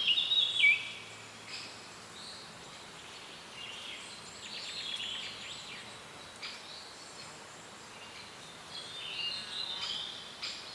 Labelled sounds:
Eurasian Blackcap (Sylvia atricapilla)
- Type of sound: song